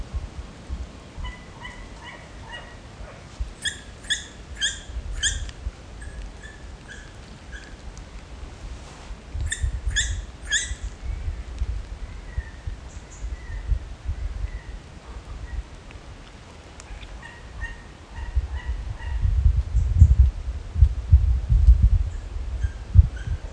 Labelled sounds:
Long-eared Owl (Asio otus)
- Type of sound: call
- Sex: female
- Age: juvenile
- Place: Terceira Island (near Raminho), Açores, Portugal
- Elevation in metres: 130
- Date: 2022-07-05 22:30
- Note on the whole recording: "barking" juveniles with barking female in the background. Irritated with our presence?